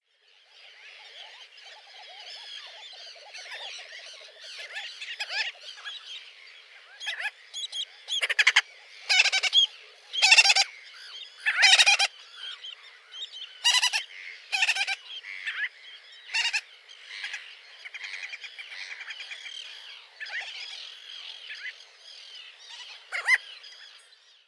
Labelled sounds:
Gull-billed Tern (Gelochelidon nilotica)
- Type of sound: alarm call, call, flight call
- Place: Neufelder Koog, Dithmarschen, Schleswig-Holstein, Germany
- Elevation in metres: 0
- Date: 2013-07-12 12:57